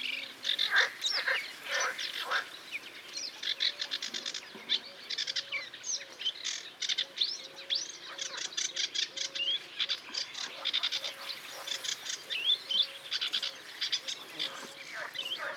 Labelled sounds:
Eurasian Reed Warbler (Acrocephalus scirpaceus)
- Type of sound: song